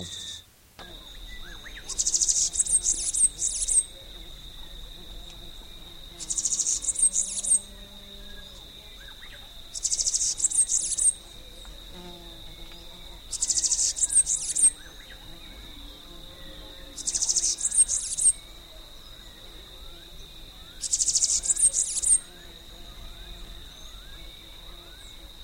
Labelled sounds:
Bananaquit (Coereba flaveola)
- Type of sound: song
- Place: Tena, Laguna de pedro palo, Cundinamarca, Colombia
- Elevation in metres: 2000
- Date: 2005-08-22 6:09